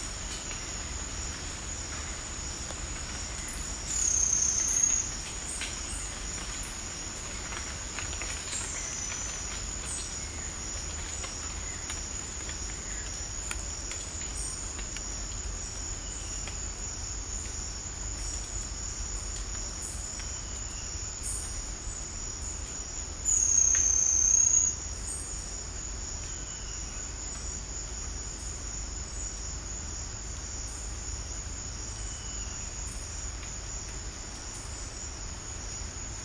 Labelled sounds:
Golden-crowned Spadebill (Platyrinchus coronatus)
- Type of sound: song